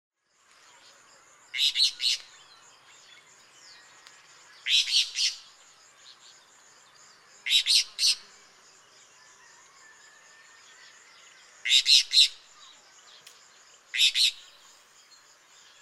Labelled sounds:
Yellow-billed Shrike (Corvinella corvina)
- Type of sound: call
- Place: Kombo East, West Coast Region, Gambia
- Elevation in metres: 20
- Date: 2018-06-26 08:30